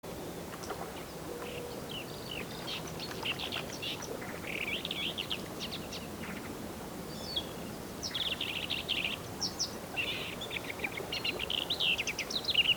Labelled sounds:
Paddyfield Warbler (Acrocephalus agricola)
- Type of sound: song
- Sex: male
- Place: Kozlovskiy rayon, Chuvashia, Russian Federation
- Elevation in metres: 50
- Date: 2015-07-23 05:00